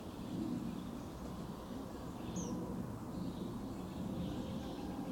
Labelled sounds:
Tree Pipit (Anthus trivialis)
- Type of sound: flight call
- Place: Coudray, Mayenne, Pays de la Loire, France
- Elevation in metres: 70
- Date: 2022-09-06 08:00